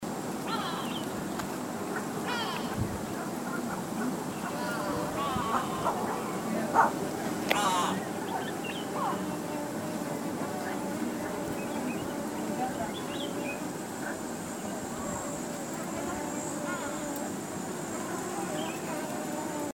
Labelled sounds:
Grey Go-away-bird (Crinifer concolor)
- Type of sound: song
- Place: Xaxaba, Ngamiland East, North-West District, Botswana
- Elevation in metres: 950
- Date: 2019-10-30 11:30